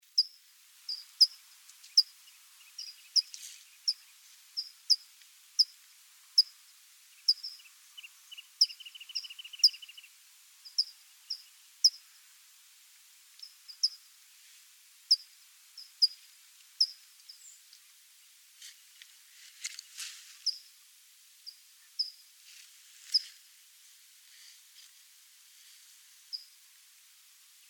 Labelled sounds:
California Towhee (Melozone crissalis)
- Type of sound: call
- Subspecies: crissalis
- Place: Sweetwater River, SDNWR, San Diego County, United States
- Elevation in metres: 100
- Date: 2001-02-03